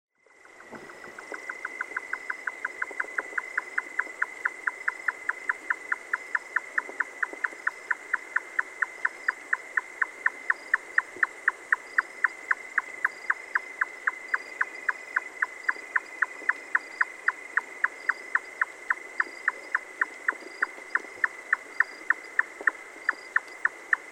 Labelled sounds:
Swamp Nightjar (Caprimulgus natalensis)
- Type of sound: song
- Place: Mutinondo Wilderness area, Northern Province, Zambia
- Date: 2016-09-13 19:00